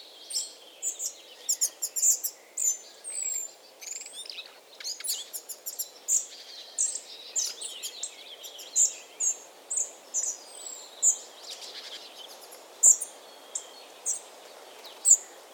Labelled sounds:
Spotted Flycatcher (Muscicapa striata)
- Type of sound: song